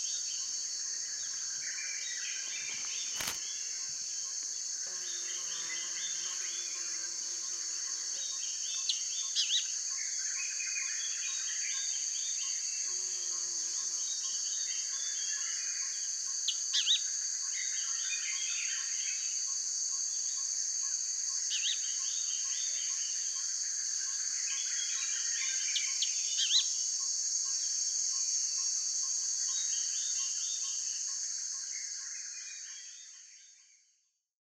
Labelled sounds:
Green-throated Sunbird (Chalcomitra rubescens)
- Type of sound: call